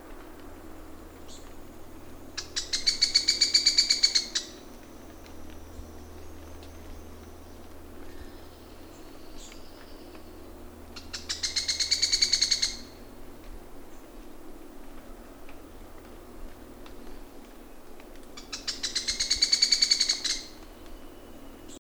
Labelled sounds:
Buff-browed Foliage-gleaner (Syndactyla rufosuperciliata)
- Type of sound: song